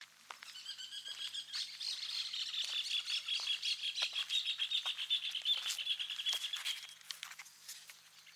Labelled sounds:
Rufous Hornero (Furnarius rufus)
- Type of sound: duet, song
- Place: near Campo Grande, Mato Grosso do Sul, Brazil
- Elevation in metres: 600
- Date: 2017-04-08 13:00
- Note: Recording edited. Rural farmland